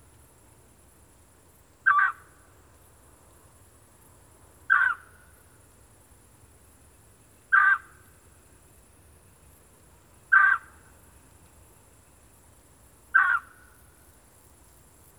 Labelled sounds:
Eurasian Scops Owl (Otus scops)